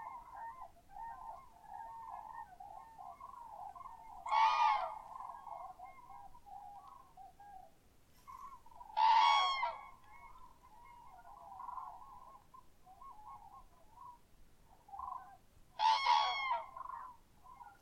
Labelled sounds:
Common Crane (Grus grus)
- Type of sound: call